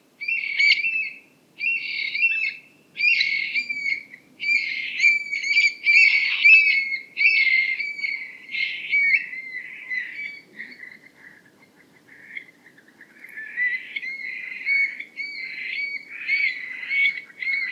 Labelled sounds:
Eurasian Stone-curlew (Burhinus oedicnemus)